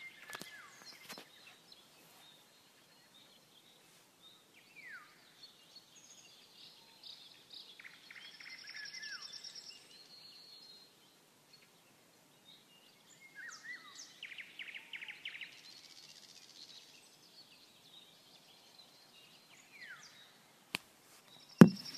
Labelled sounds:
Eurasian Golden Oriole (Oriolus oriolus)
- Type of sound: song